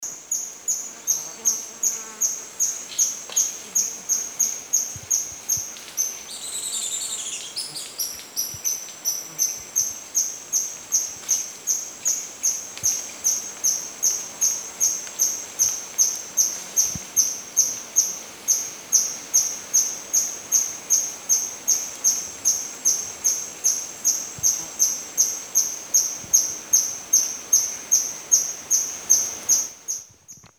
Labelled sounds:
Painted Tody-Flycatcher (Todirostrum pictum)
- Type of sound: call
- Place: Estrada do Neri, Parque Nacional do Viruá, Caracaraí, Roraima, Brazil
- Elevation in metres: 70
- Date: 2012-11-14 10:30